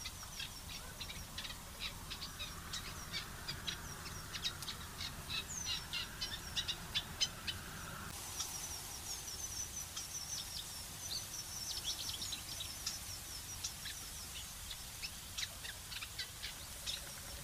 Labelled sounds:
African Reed Warbler (Acrocephalus baeticatus)